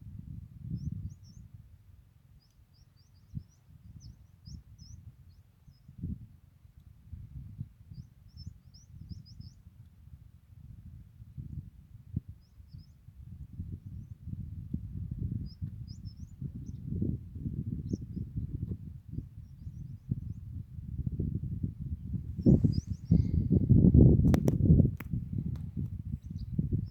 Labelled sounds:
Horned Lark (Eremophila alpestris)